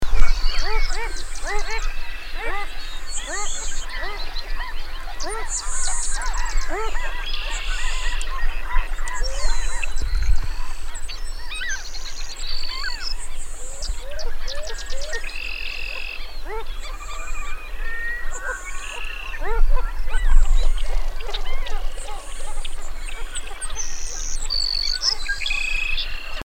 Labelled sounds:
Wilson's Phalarope (Phalaropus tricolor)
- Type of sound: call
- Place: 3 km south of Fishing Lake, SK, Canada
- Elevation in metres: 3
- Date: 2013-05-19 06:55